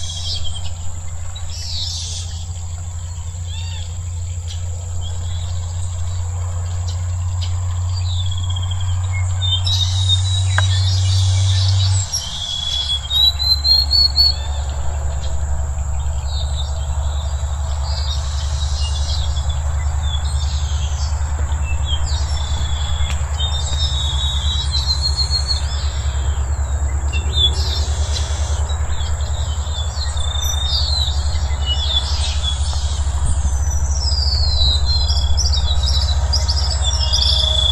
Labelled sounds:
Yellow-hooded Blackbird (Chrysomus icterocephalus)